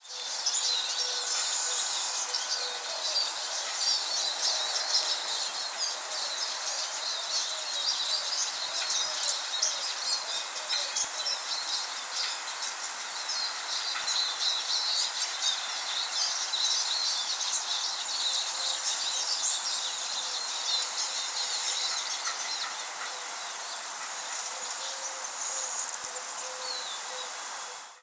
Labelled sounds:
Eurasian Siskin (Spinus spinus)
- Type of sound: call
- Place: Área urbana de Santo Tirso, Porto, Portugal
- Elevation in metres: 70
- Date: 2022-03-17 09:47